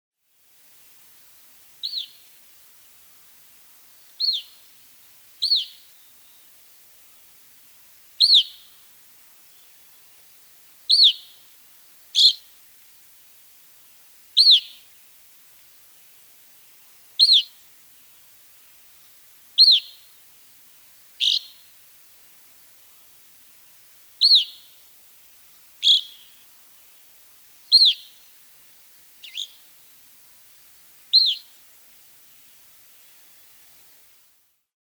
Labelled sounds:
Evening Grosbeak (Hesperiphona vespertina)
- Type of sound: call
- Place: Ellis Rd, Amador County, California, United States
- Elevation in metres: 1900
- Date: 2022-05-19 06:13
- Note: Evening Grosbeak (Type 2)